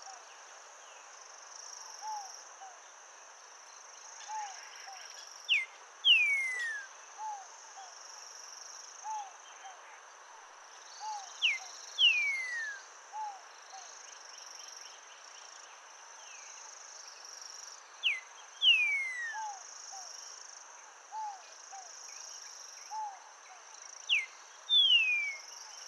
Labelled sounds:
Cinnamon-bellied Saltator (Saltator grandis)
- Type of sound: song